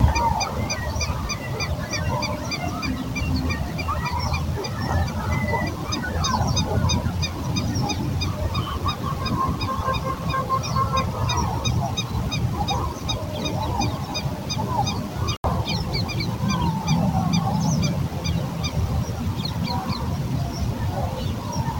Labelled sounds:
River Lapwing (Vanellus duvaucelii)
- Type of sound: alarm call, call
- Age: adult
- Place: Chauma Farah, Mathura, Uttar Pradesh, India
- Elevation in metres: 170
- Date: 2021-10-22 08:00